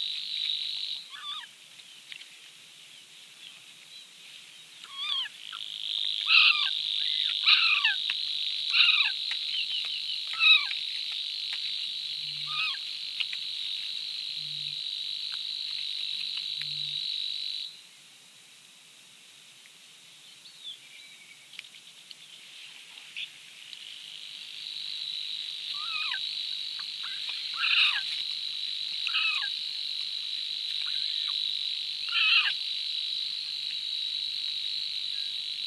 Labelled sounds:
Eurasian Bittern (Botaurus stellaris)
- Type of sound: begging call, call
- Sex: female
- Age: juvenile
- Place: Engures ezers, Latvia
- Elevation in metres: 0
- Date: 2017-05-23 17:15
- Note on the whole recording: On nest. Starts with call of female, then various calls of 15-18 days old chicks. Recorded from webcam Bittern (Lielais dumpis), Lake Engure (N), Latvia